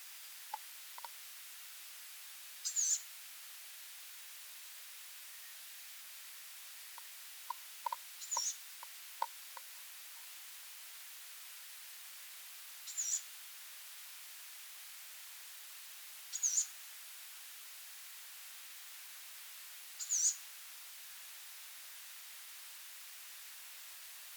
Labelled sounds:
Tawny Owl (Strix aluco)